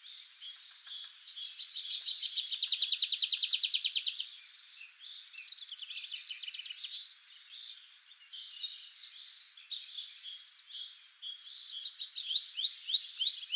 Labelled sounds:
Tree Pipit (Anthus trivialis)
- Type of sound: song